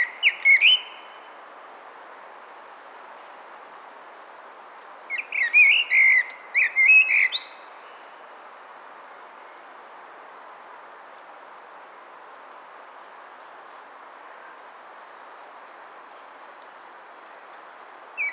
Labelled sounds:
Common Blackbird (Turdus merula)
- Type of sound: song